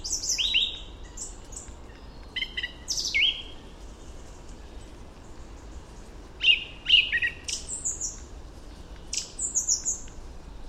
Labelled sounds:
Song Thrush (Turdus philomelos)
- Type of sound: song